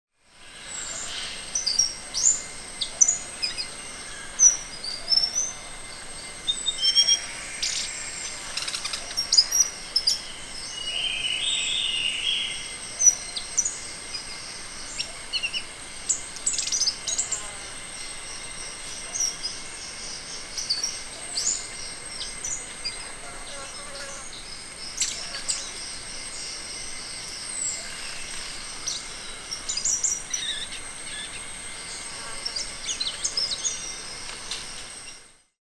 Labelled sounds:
Lompobattang Flycatcher (Ficedula bonthaina)
- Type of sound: song
- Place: Gunung Lompobattang near Malino, Sulawesi Selatan, Indonesia
- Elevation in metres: 1100
- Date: 2019-12-12 10:00